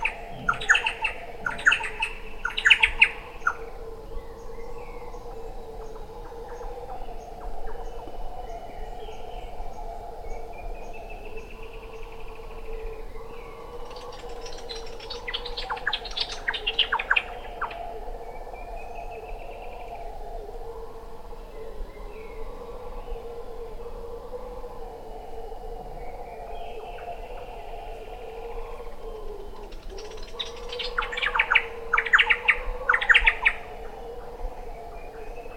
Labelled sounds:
Thrush-like Wren (Campylorhynchus turdinus)
- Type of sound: song